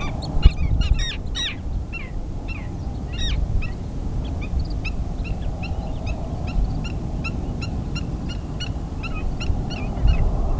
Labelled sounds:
Black-winged Stilt (Himantopus himantopus)